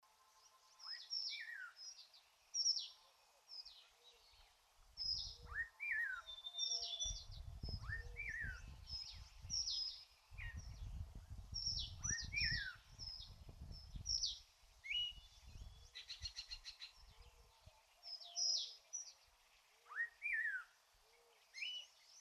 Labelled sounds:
Grey-sided Laughingthrush (Pterorhinus caerulatus)
- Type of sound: call, song
- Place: Algarah, Darjeeling, West Bengal, India
- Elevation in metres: 1900
- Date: 2017-05-14 06:52
- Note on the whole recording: Some NR done with Specralayers